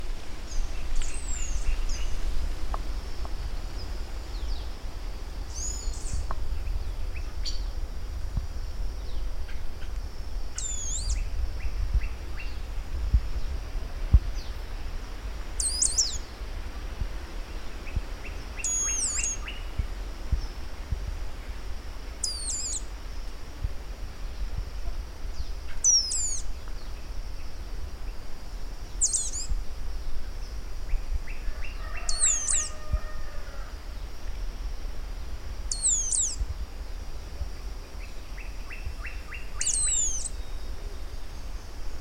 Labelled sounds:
Sumba Myzomela (Myzomela dammermani)
- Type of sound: song
- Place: Wanggameti National Park, East Sumba, Indonesia
- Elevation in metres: 950
- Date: 2014-08-03 09:01
- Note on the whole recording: This species is abundant in Wanggameti National Park